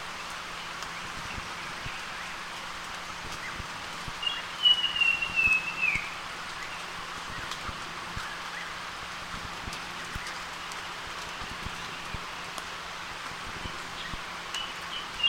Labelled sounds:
Northern Fantail (Rhipidura rufiventris)